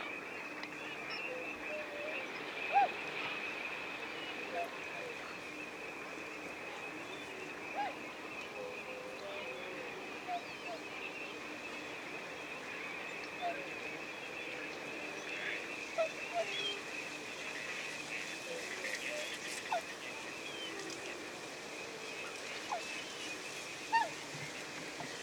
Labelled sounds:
Tundra Swan (Cygnus columbianus)
- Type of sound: call